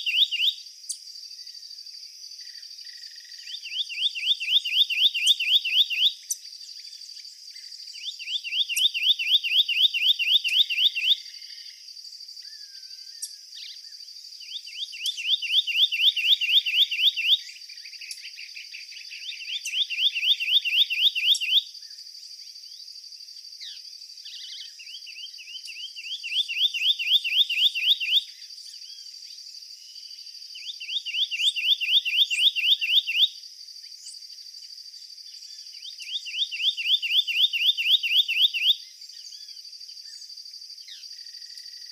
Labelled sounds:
Lemon-chested Greenlet (Hylophilus thoracicus)
- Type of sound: song